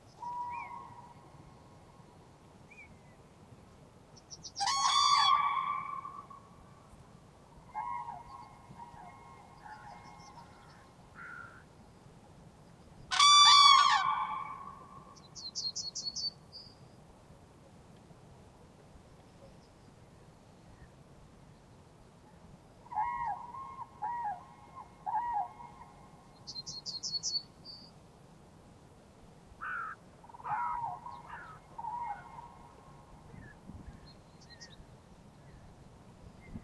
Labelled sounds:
Common Crane (Grus grus)
- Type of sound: call